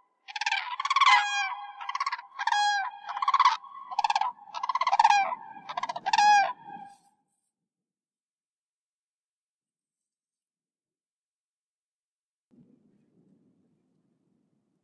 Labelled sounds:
Common Crane (Grus grus)